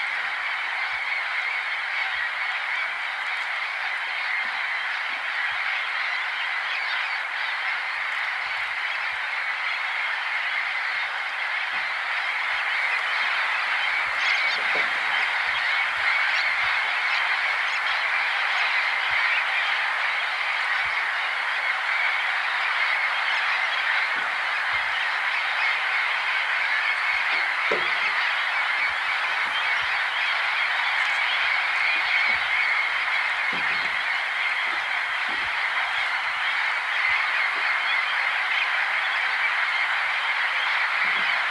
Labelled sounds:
Orange-winged Amazon (Amazona amazonica)
- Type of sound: call